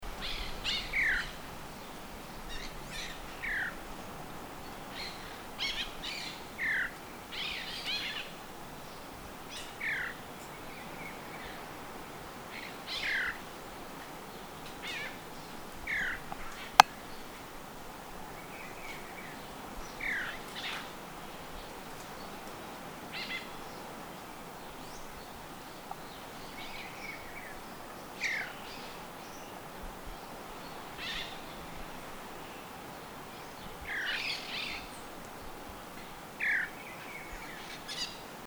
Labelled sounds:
Pale-breasted Thrush (Turdus leucomelas)
- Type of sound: call
- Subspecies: albiventer
- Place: Santa Cruz Cabrália, Santa Cruz Cabrália, Bahia, Brazil
- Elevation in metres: 10
- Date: 2012-08-31 06:00
- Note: FNJV 29509 - Casa da Floresta